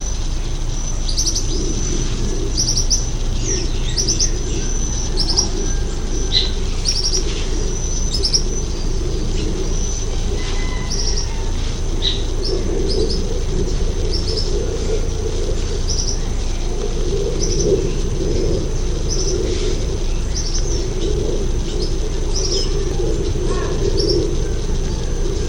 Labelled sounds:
Common Tody-Flycatcher (Todirostrum cinereum)
- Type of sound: song
- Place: Chivacoa, Bruzual, Yaracuy, Venezuela
- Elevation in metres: 300
- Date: 2015-10-12 07:00